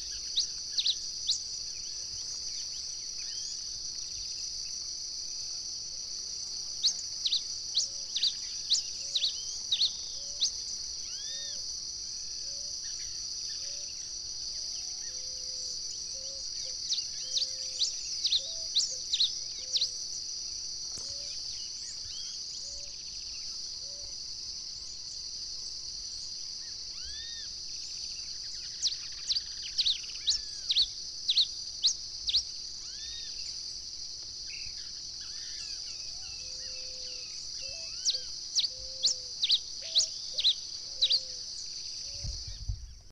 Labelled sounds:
Red Pileated Finch (Coryphospingus cucullatus)
- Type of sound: call